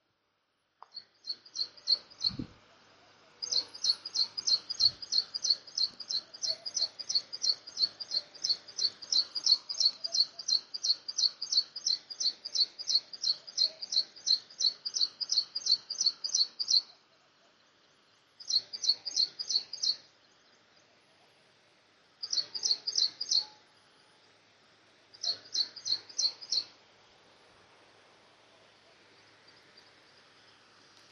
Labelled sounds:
Ashy Prinia (Prinia socialis)
- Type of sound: call
- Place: BTPS-DEEPNAGAR-500 MW TURBINE/400KV YARD ROAD:, India
- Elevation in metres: 200
- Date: 2016-08-19